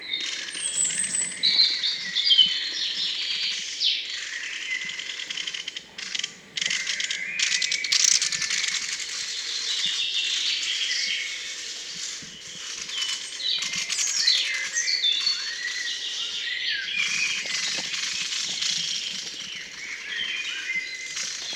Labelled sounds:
Mistle Thrush (Turdus viscivorus)
- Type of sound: alarm call
- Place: Saint-Forget, Yvelines, Île-de-France, France
- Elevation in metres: 100
- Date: 2018-06-10 06:00